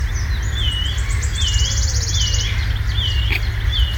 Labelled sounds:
Wood Warbler (Phylloscopus sibilatrix)
- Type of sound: song
- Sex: male
- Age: adult
- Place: Great Britain (near Fareham), Hampshire, England, United Kingdom
- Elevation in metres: 0
- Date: 2018-04-21 07:30